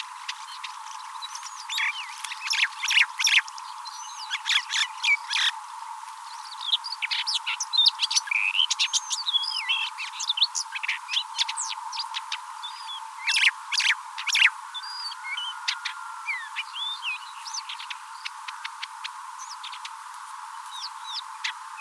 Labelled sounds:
Common Myna (Acridotheres tristis)
- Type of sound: song